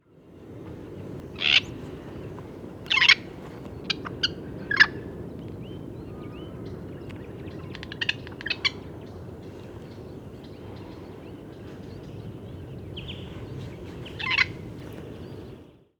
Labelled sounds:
Western Wattlebird (Anthochaera lunulata)
- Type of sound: call, song
- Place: Arpenteur Nature Reserve, Cheynes Beach, Western Australia, Australia
- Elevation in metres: 30
- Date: 2017-07-27 07:30